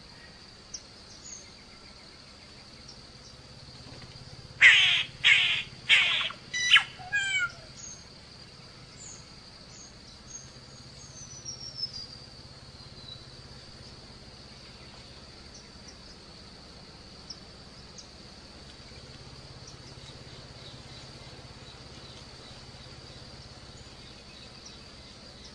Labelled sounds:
Solitary Cacique (Cacicus solitarius)